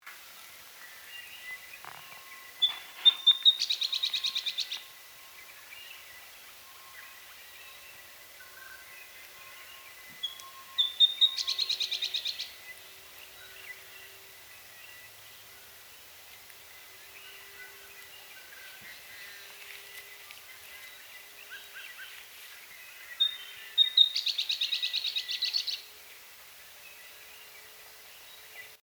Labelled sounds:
Abert's Towhee (Melozone aberti)
- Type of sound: song
- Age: adult
- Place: Farm Units, Cibola National Wildlife Refuge, La Paz County, Arizona, United States
- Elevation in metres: 70
- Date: 2020-04-16 08:30
- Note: About 30m away in tall cottonwoods with shrubby understory